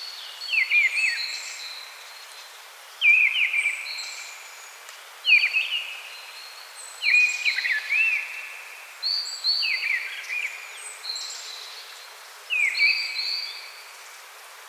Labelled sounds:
Mistle Thrush (Turdus viscivorus)
- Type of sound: song